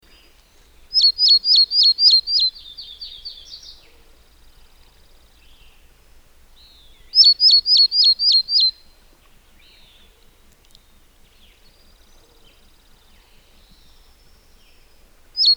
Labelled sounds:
Dark-eyed Junco (Junco hyemalis)
- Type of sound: song
- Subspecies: dorsalis
- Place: Williams, Coconino Co., Arizona, United States
- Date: 2009-06-15 10:50
- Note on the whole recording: 'Red-backed' Junco. Natural song from a bird high up in a ponderosa pine